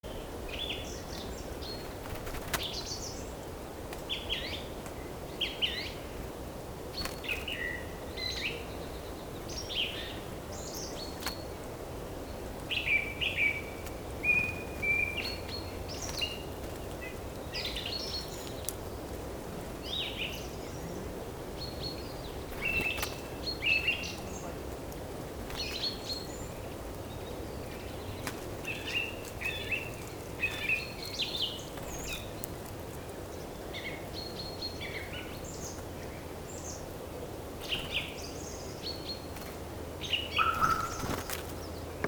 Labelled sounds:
Song Thrush (Turdus philomelos)
- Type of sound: song
- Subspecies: philomelos
- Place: Burunduki, Krasnoarmeysky District, Chuvashia, Russian Federation
- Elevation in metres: 150
- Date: 2016-04-10 18:30